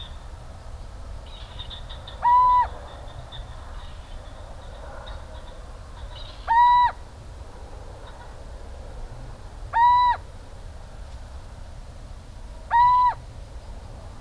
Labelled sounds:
Little Owl (Athene noctua)